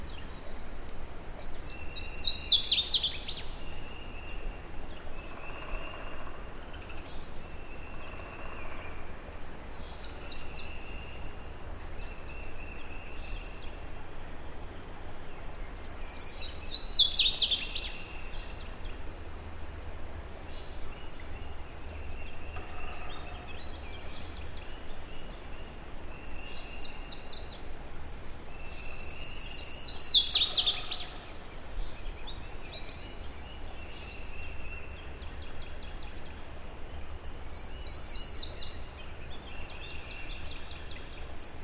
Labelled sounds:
Louisiana Waterthrush (Parkesia motacilla)
- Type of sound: song
- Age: adult
- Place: Mount Gilead, Anson County, North Carolina, United States
- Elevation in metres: 60
- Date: 2022-03-24 11:15
- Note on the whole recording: File amplified for -3 dB peaks with no other modifications. Recorded along a creek in a mature forest dominated by large deciduous trees, with a few pine trees scattered around. The understory was fairly thin and dominated by small deciduous trees and bushes. The bird was perched in an upright posture on a branch over the creek. The bird sang repeatedly, occasionally switching directions on the branch. The bird was approx. 8 - 10 m above ground level and approx. 20 m from the mic. The bird was an adult bird in bright, unworn looking plumage. There was another Louisiana Waterthrush singing from downstream. Weather: overcast; approx. 22 C; light winds